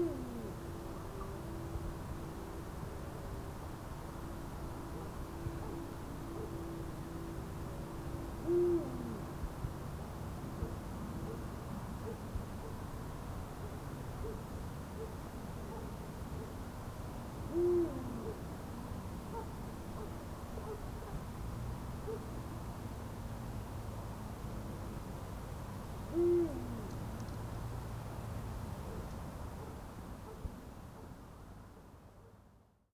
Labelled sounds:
Eurasian Eagle-Owl (Bubo bubo)
- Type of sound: song